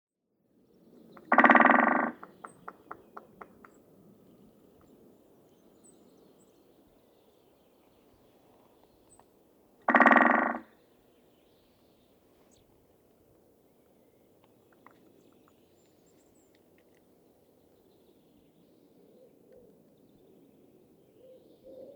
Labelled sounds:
Great Spotted Woodpecker (Dendrocopos major)
- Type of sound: drumming
- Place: Stange, Hedmark, Norway
- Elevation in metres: 150
- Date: 2017-04-09 18:00